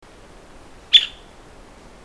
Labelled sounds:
White-spotted Woodpecker (Veniliornis spilogaster)
- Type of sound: call
- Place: Estrada da Graciosa, Paraná state, Brazil
- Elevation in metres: 980
- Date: 2010-07-08 12:25